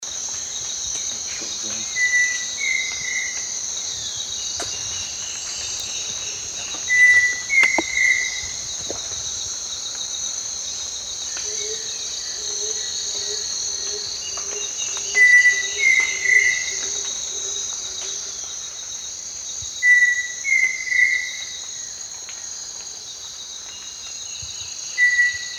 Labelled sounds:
Pheasant Cuckoo (Dromococcyx phasianellus)
- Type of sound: song
- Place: Pastaza: Kapawi area, left bank Río Pastaza, Ecuador
- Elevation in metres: 200
- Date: 1996-10-24 6:40